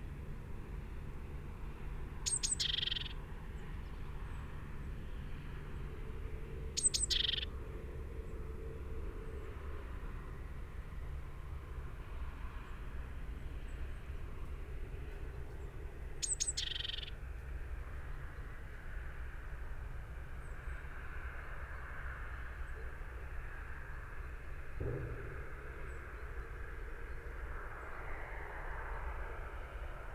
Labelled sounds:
Great Tit (Parus major)
- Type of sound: call